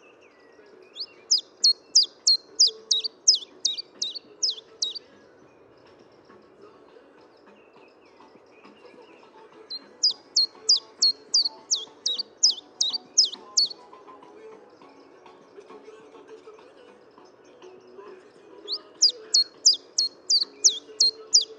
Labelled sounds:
Common Chiffchaff (Phylloscopus collybita)
- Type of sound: song